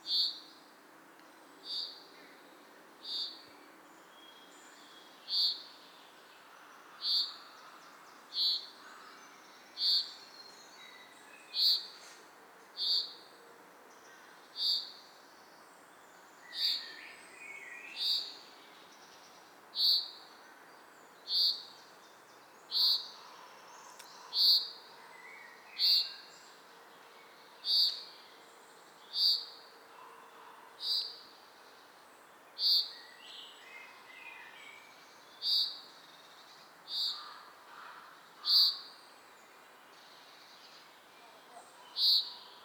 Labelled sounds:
Common Chaffinch (Fringilla coelebs)